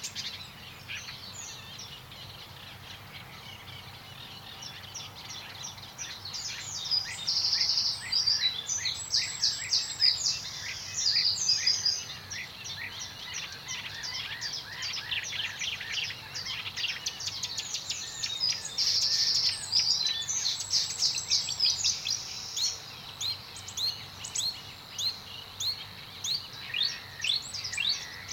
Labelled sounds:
Savi's Warbler (Locustella luscinioides)
- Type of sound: song